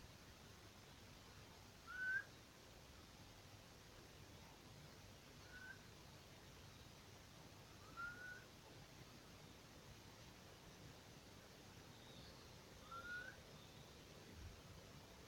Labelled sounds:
Eurasian Curlew (Numenius arquata)
- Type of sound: call, flight call, nocturnal flight call
- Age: adult
- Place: Leeuwarden, Leeuwarden, Friesland, Netherlands
- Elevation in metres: 0
- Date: 2020-11-28 3:38